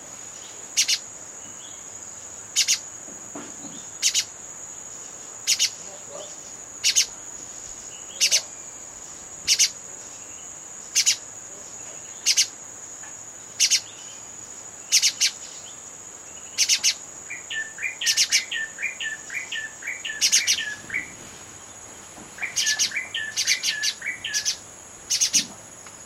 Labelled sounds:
Bornean Spiderhunter (Arachnothera everetti)
- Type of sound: call